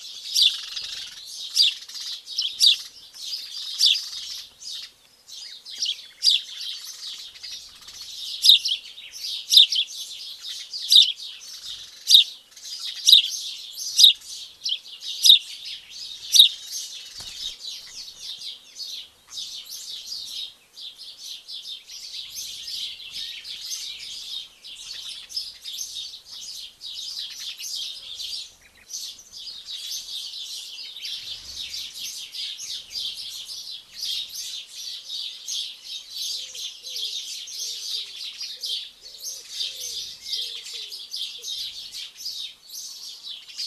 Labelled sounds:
House Sparrow (Passer domesticus)